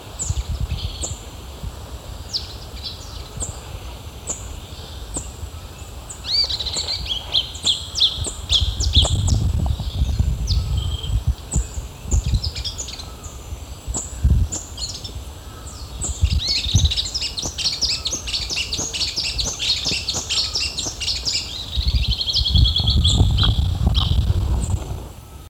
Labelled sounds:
White-ringed Flycatcher (Conopias albovittatus)